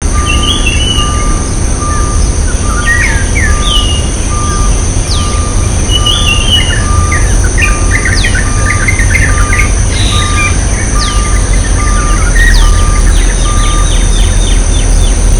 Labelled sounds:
Common Iora (Aegithina tiphia)
- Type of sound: song
- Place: Singapore
- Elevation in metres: 10
- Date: 2022-04-22 06:50